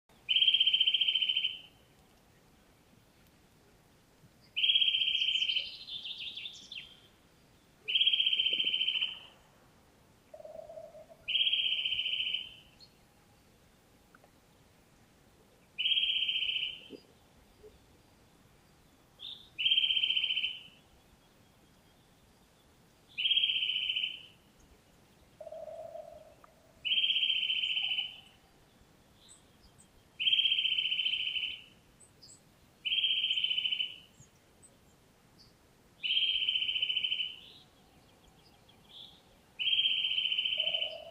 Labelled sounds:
Eurasian Nuthatch (Sitta europaea)
- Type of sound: song
- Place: Oder-Spree (near Storkow (Mark)), Brandenburg, Germany
- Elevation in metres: 40
- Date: 2018-03-30 07:48